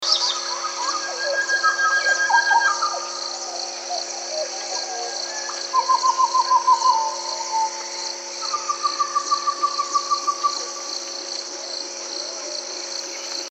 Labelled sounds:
Hooded Butcherbird (Cracticus cassicus)
- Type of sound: song
- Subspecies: cassicus
- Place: Biak, Papua Barat (West Papua), Indonesia
- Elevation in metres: 120
- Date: 2013-07-16 06:00